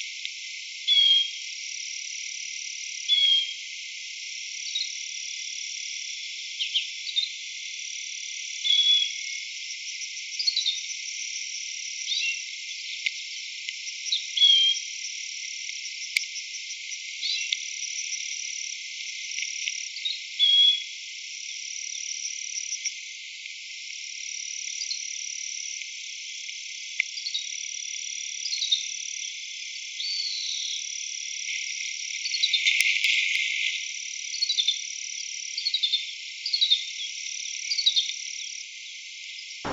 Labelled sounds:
Black-headed Greenfinch (Chloris ambigua)